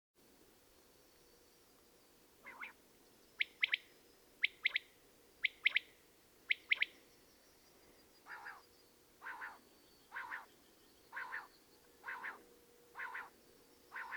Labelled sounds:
Common Quail (Coturnix coturnix)
- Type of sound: call, song
- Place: Årebolet, Tibro, Västergötland, Sweden
- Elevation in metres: 120
- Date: 2014-07-20 03:35